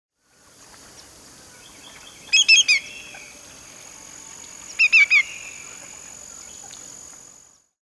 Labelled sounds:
Greater Yellowlegs (Tringa melanoleuca)
- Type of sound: call
- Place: River Lakes Conservation Area near Viera, Brevard Co, Florida, United States
- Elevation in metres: 0
- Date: 2016-12-05 08:13